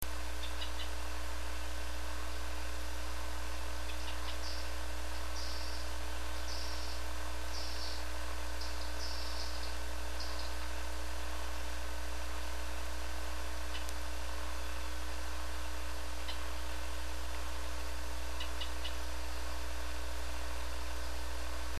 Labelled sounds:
Pinto's Spinetail (Synallaxis infuscata)
- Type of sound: song
- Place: RPPN Serra do Contente, Gravatá, Pernambuco, Brazil
- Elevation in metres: 720
- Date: 2009-08-30 8:00